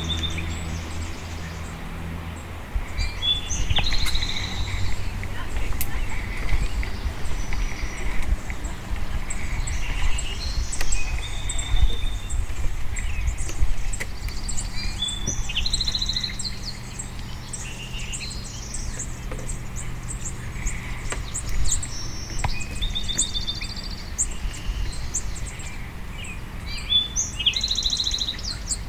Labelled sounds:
American Yellow Warbler (Setophaga aestiva)